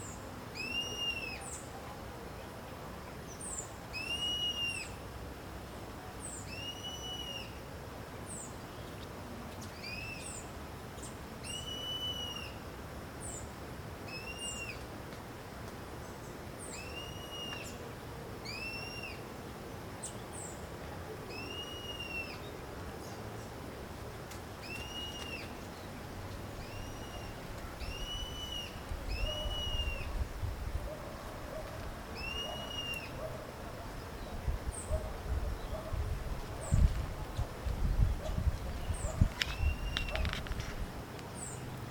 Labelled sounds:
Rusty-margined Flycatcher (Myiozetetes cayanensis)
- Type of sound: song